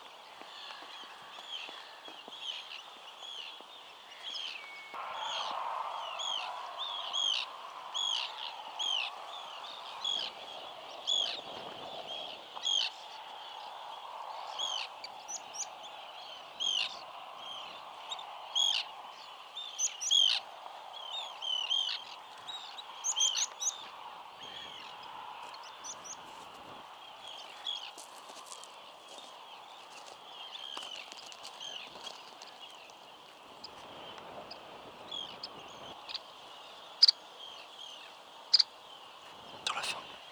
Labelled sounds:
Arctic Tern (Sterna paradisaea)